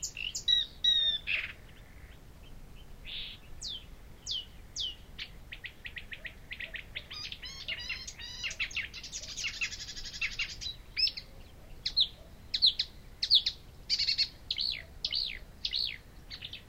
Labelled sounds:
Marsh Warbler (Acrocephalus palustris)
- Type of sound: song